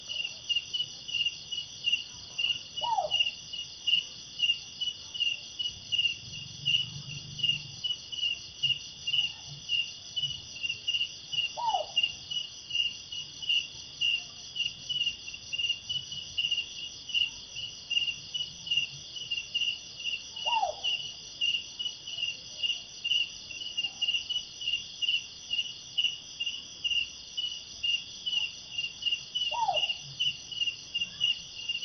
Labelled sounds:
Collared Scops Owl (Otus lettia)
- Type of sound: call
- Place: Tambon Non Sila, Amphoe Sahatsakhan, Chang Wat Kalasin, Thailand
- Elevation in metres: 170
- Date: 2018-12-02 20:30